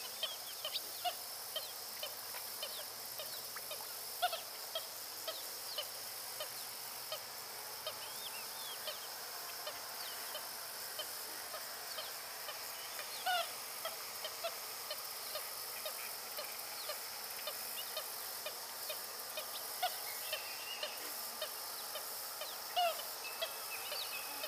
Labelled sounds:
Purple Gallinule (Porphyrio martinica)
- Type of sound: call